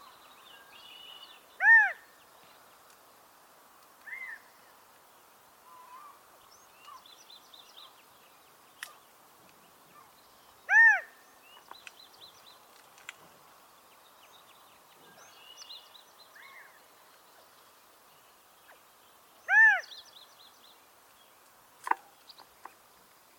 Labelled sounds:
California Quail (Callipepla californica)